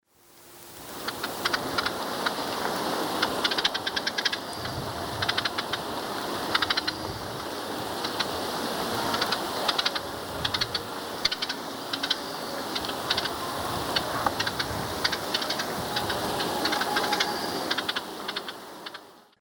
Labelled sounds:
Bar-winged Wood Wren (Henicorhina leucoptera)
- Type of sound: call
- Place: Zamora-Chinchipe: Mirador, Cordillera del Condor, Ecuador
- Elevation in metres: 1800